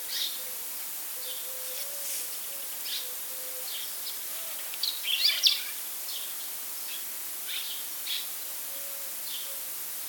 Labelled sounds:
Red-rumped Swallow (Cecropis daurica)
- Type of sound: call, song
- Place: Quinta dos Pinheiros, Lagos, Faro, Portugal
- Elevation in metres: 30
- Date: 2014-08-21 06:10